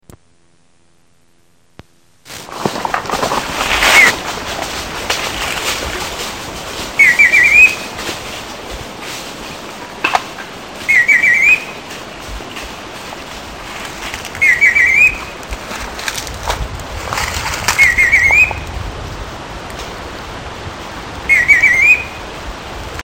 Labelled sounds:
Watkins's Antpitta (Grallaria watkinsi)
- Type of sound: response to playback
- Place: Pozo del Pato, Tumbes National Reserve, Peru
- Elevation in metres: 800
- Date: 2003-11-16 13:15